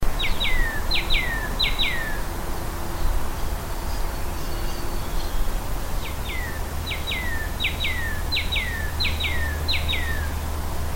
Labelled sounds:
Northern Cardinal (Cardinalis cardinalis)
- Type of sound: song
- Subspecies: cardinalis
- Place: Yard, Croton, New York, United States
- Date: 2015-04-05 10:55